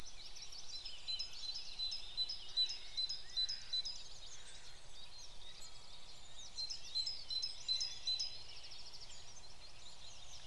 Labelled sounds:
Eurasian Blue Tit (Cyanistes caeruleus)
- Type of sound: song
- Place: Gmina Jeziorzany (near Blizocin), Lubartów County, Lublin Voivodeship, Poland
- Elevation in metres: 130
- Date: 2022-04-24 06:50